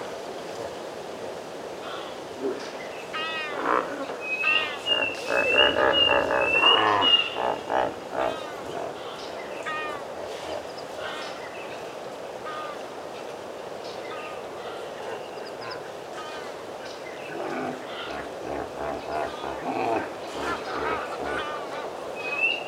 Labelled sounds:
Klaas's Cuckoo (Chrysococcyx klaas)
- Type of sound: song